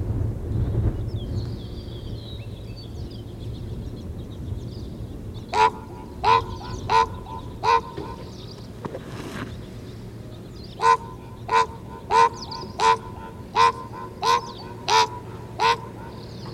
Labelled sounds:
Northern Raven (Corvus corax)